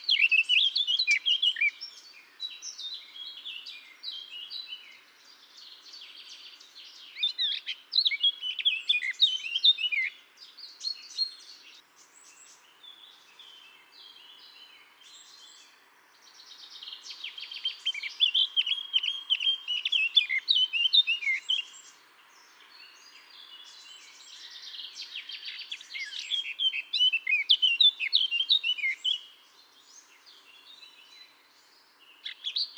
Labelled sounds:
Eurasian Blackcap (Sylvia atricapilla)